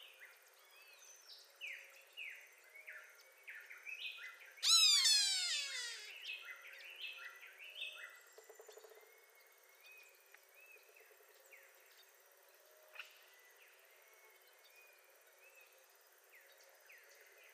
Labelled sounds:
Slender-billed Kite (Helicolestes hamatus)
- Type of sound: call